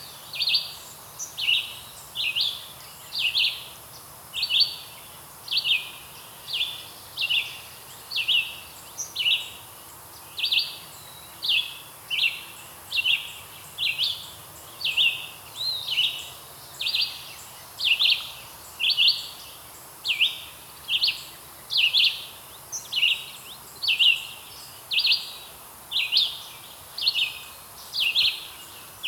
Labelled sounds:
Red-eyed Vireo (Vireo olivaceus)
- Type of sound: song